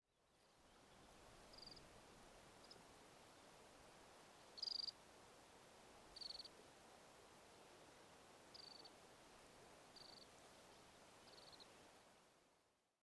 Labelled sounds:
Temminck's Stint (Calidris temminckii)
- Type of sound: flight call
- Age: adult
- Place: Mora Municipality, Dalarna County, Sweden
- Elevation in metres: 280
- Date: 2022-05-18 08:10